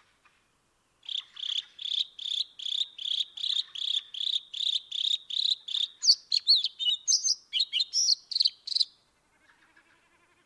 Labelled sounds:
Bluethroat (Luscinia svecica)
- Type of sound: song